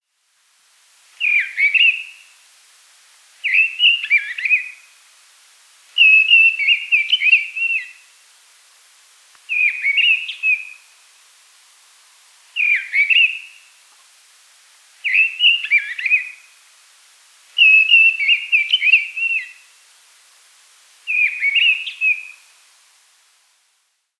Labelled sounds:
Mistle Thrush (Turdus viscivorus)
- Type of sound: song
- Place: Verdal, Nord-Trøndelag, Norway
- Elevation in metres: 440
- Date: 2015-04-27 10:00